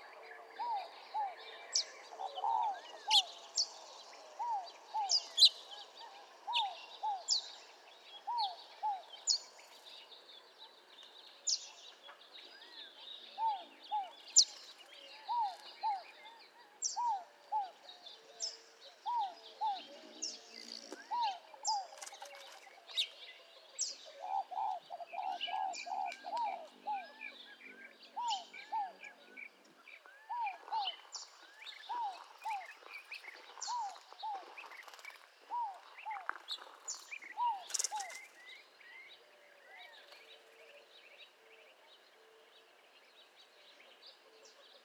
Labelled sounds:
Inca Dove (Columbina inca)